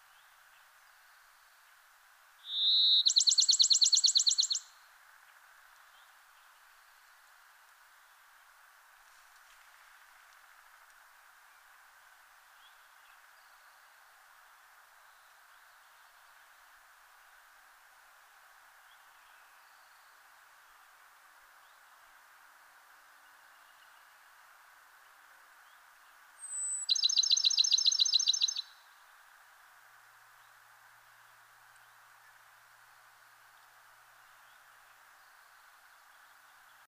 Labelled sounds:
Bachman's Sparrow (Peucaea aestivalis)
- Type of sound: song